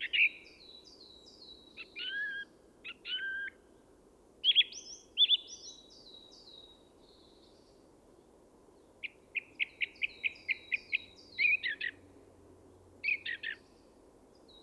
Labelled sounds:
Song Thrush (Turdus philomelos)
- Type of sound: song